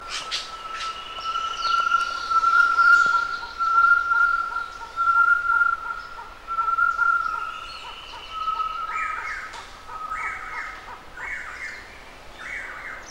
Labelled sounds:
Great Tinamou (Tinamus major)
- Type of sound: song
- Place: Bonampak, Chiapas, Mexico
- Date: 2003-04-10 10:45
- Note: ID certainty 100%. (Archiv. tape 165 side A track 21 seq. B)